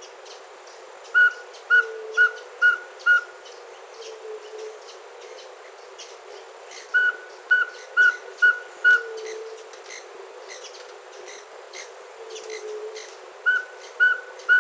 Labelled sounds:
Colima Pygmy Owl (Glaucidium palmarum)
- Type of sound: song